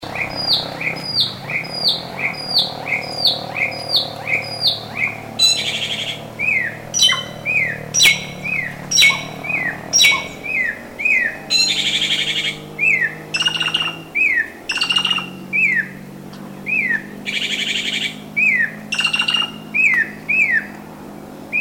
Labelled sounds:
Bare-throated Whistler (Pachycephala nudigula)
- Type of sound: song
- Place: Golo Lusang, Flores, Indonesia
- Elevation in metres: 1100
- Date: 2015-06-23 16:00